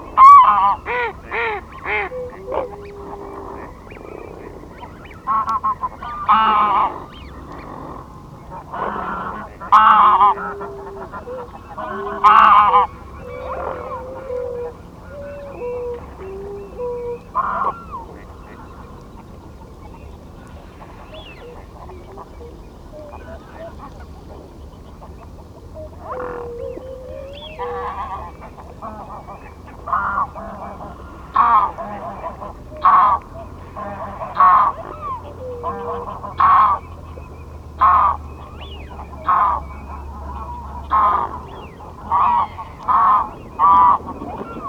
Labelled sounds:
Tundra Swan (Cygnus columbianus)
- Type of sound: call, nocturnal flight call, song
- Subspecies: bewickii
- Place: Arrondissement de Sarrebourg-Château-Salins (near Tarquimpol), Moselle, Grand Est, France
- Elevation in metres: 220
- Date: 2023-02-12 07:00